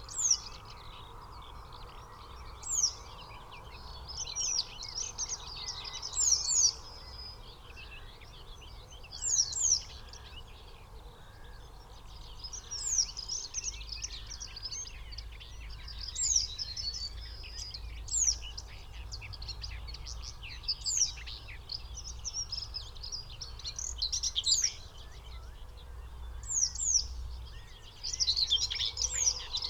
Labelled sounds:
Western Yellow Wagtail (Motacilla flava)